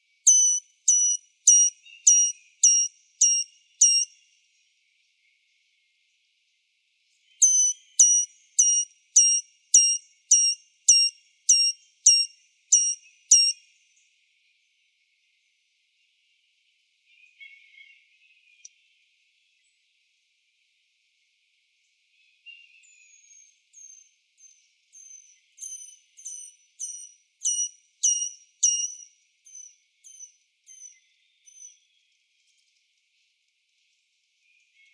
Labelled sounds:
Violet-crowned Hummingbird (Leucolia violiceps)
- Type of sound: song